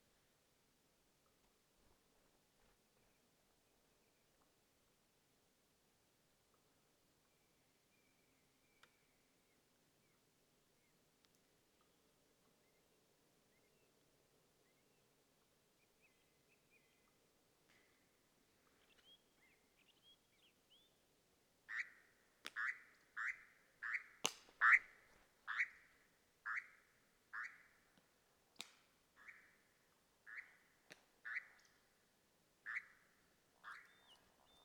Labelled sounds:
European Nightjar (Caprimulgus europaeus)